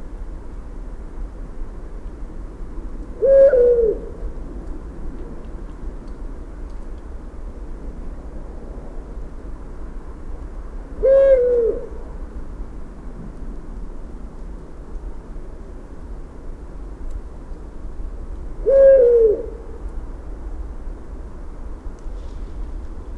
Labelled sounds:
Eurasian Eagle-Owl (Bubo bubo)
- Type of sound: song